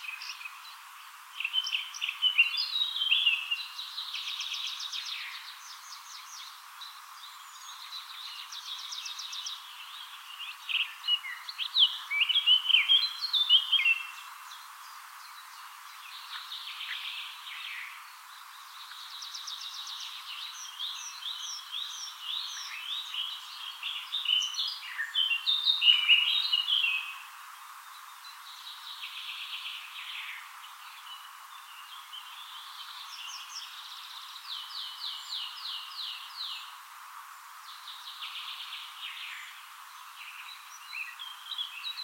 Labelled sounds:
Song Thrush (Turdus philomelos)
- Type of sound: song